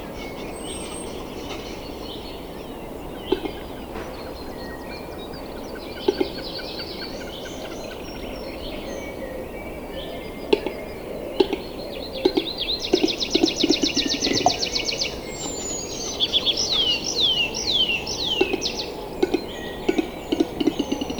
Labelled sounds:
Western Capercaillie (Tetrao urogallus)